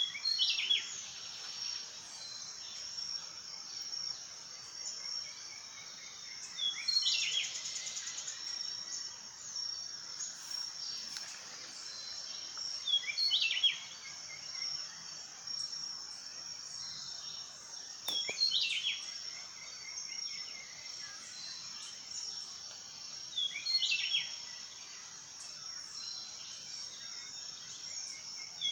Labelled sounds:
Rufous-breasted Wren (Pheugopedius rutilus)
- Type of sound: song